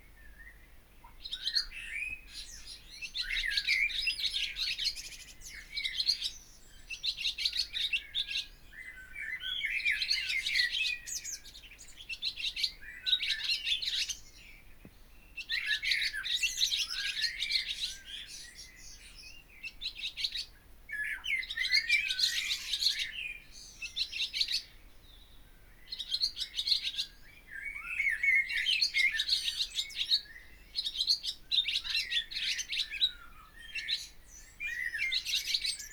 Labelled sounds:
Barn Swallow (Hirundo rustica)
- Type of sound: song
- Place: Ryedale District (near Helperthorpe), North Yorkshire, England, United Kingdom
- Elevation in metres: 80
- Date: 2017-06-05 03:40
- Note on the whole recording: Barn swallow song ... not filtered ... Olympus LS 14 integral mics ... background noise ... bird perched on guttering ... some 10m from nest